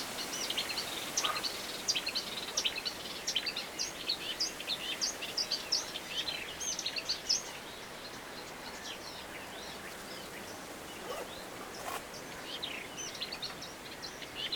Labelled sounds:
Marsh Warbler (Acrocephalus palustris)
- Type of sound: song